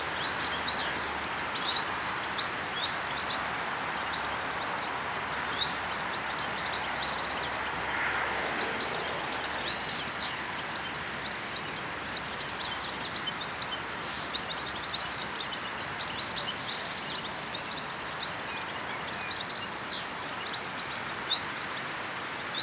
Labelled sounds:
European Goldfinch (Carduelis carduelis)
- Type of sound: call, song
- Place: Conceição de Tavira, Tavira, Faro, Portugal
- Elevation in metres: 70
- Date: 2019-02-15 18:02